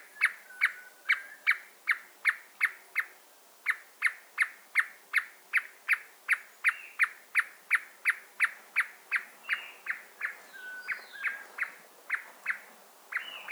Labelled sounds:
Blackish Tapaculo (Scytalopus latrans)
- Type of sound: call